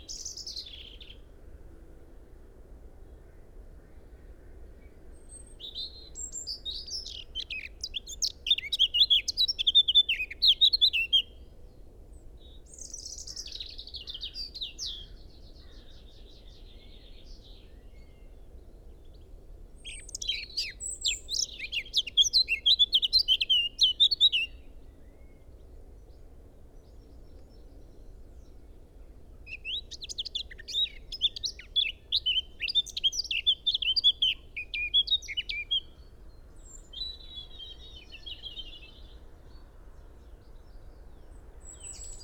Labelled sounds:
Eurasian Blackcap (Sylvia atricapilla)
- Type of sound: song